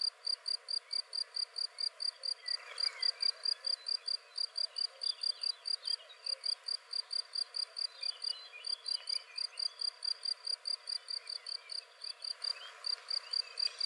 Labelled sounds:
Field Cricket (Gryllus campestris)
- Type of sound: song